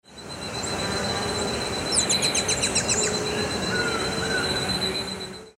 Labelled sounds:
Amazilia Hummingbird (Amazilis amazilia)
- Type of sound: flight call
- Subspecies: azuay
- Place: Azuay: upper Yunguilla Valley, Ecuador
- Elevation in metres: 1650
- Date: 1999-05-18 7:25